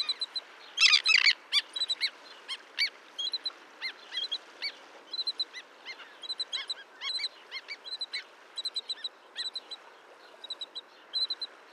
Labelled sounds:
Royal Tern (Thalasseus maximus)